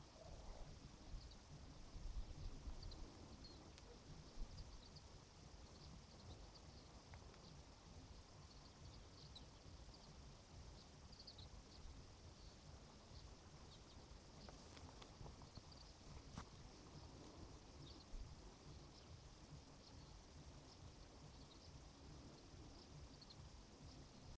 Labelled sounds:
Yellow-breasted Greenfinch (Chloris spinoides)
- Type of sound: call